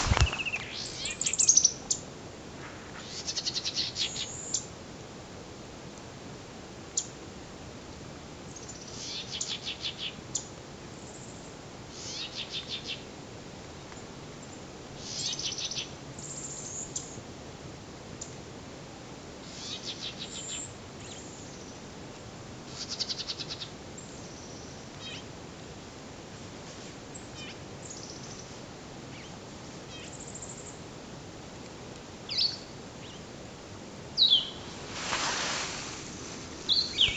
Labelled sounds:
Blue-headed Vireo (Vireo solitarius)
- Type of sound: alarm call
- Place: Caryville, Campbell County, Tennessee, United States
- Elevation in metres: 650
- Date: 2016-04-09 14:00